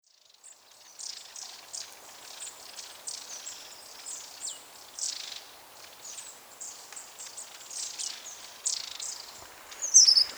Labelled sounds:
Long-tailed Tit (Aegithalos caudatus)
- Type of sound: call
- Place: Naturpark Stromberg-Heuchelberg, Baden-Württemberg, Germany
- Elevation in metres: 380
- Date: 2014-11-22
- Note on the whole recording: A flock of Long-tailed Tits foraging in bushes, young and old trees. Sunset in mixed forest